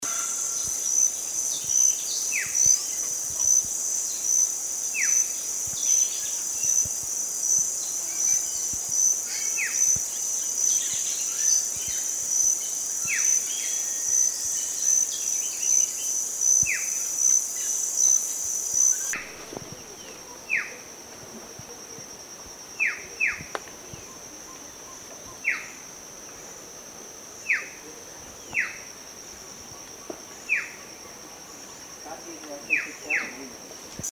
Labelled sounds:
Black-chested Jay (Cyanocorax affinis)
- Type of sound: call
- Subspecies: zeledoni
- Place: La Marea, Darien, Panama
- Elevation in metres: 300
- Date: 2009-01-19
- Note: A couple of recordings from around the village where these were common